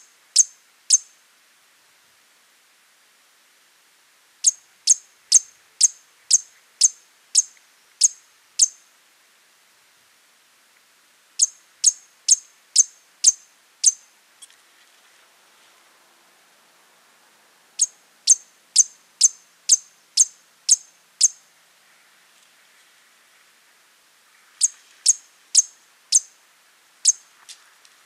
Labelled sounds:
Sparkling Violetear (Colibri coruscans)